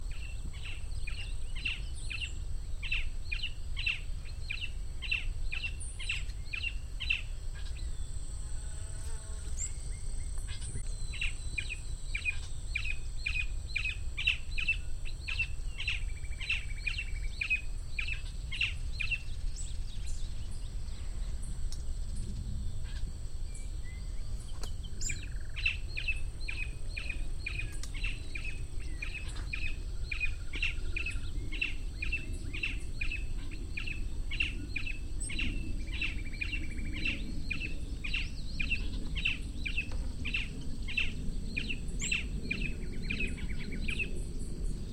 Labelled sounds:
Banded Quail (Philortyx fasciatus)
- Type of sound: song
- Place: Presa de los carros, Chietla, Puebla, Mexico
- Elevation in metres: 1100
- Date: 2016-08-10 08:00